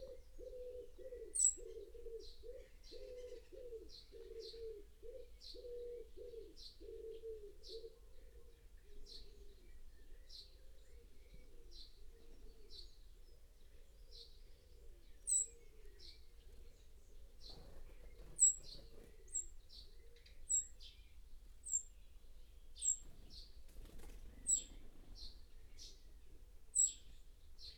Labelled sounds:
Eurasian Wren (Troglodytes troglodytes)
- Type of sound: call